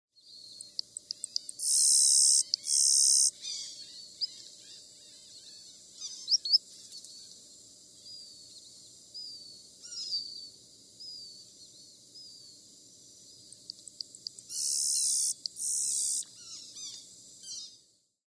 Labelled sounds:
Yellow-browed Sparrow (Ammodramus aurifrons)